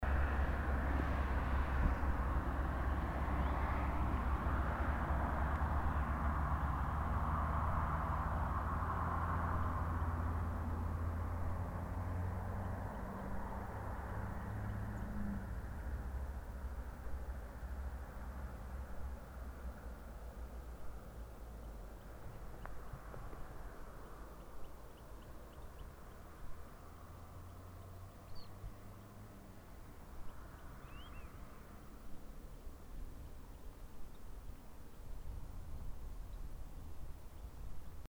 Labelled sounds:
Black-billed Shrike-Tyrant (Agriornis montanus)
- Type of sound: song
- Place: El Quemado, cuesta Ruta 52, Jujuy, Argentina
- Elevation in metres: 4200
- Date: 2012-02-15 13:00
- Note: Niebla, no observado